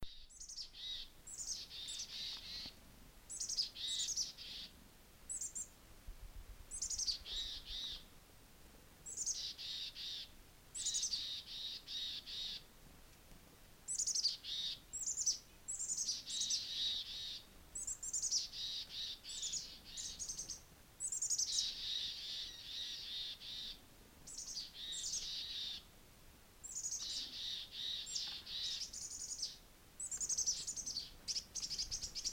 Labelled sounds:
Mountain Chickadee (Poecile gambeli)
- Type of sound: call
- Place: Little Belt Mountains, Dry Wolf Creek area, Judith Basin County, Montana, United States
- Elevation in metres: 1700
- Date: 2016-03-19 11:00